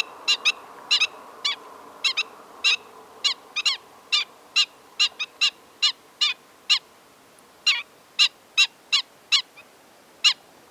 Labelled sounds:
Black-winged Stilt (Himantopus himantopus)
- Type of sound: alarm call